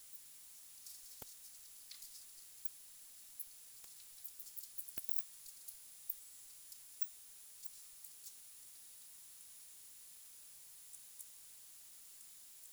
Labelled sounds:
Common Black Mastiff Bat (Molossus rufus)
- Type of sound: social call
- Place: Finca 63, Puntarenas Province, Costa Rica
- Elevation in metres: 30
- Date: 2023-06-02 17:30